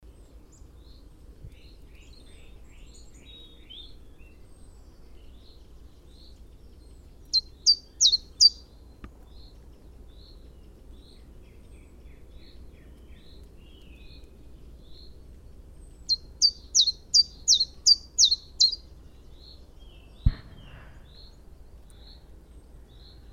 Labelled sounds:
Common Chiffchaff (Phylloscopus collybita)
- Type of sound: song
- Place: Ryedale District (near West Heslerton), North Yorkshire, England, United Kingdom
- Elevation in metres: 160
- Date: 2012-04-07 07:07